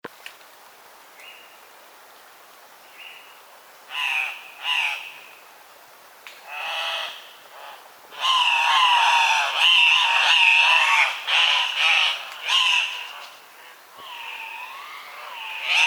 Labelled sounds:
Andean Cock-of-the-rock (Rupicola peruvianus)
- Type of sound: call
- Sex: male
- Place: Downhill from Tandayapa Bird Lodge, Pichincha, Ecuador
- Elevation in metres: 1800
- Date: 2017-11-15 16:30
- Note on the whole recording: Lek of at least 5 males displaying from 30-60ft away. Same individuals as XC397321